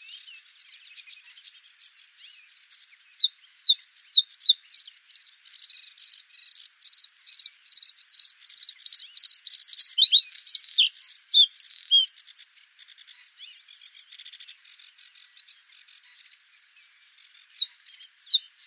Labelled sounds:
Bluethroat (Luscinia svecica)
- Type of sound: song